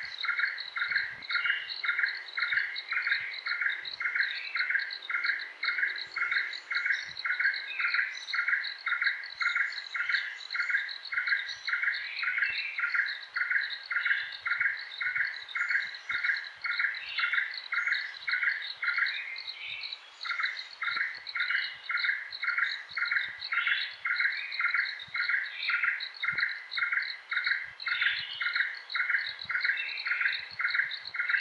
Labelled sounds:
Blue-eared Barbet (Psilopogon duvaucelii)
- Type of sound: song